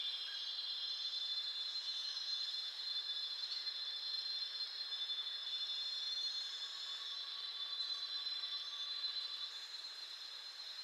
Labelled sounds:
Tschudi's Woodcreeper (Xiphorhynchus chunchotambo)
- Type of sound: call